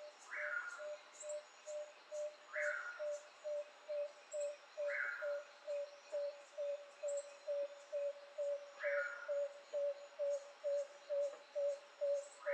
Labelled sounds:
Tawny-bellied Screech Owl (Megascops watsonii)
- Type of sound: song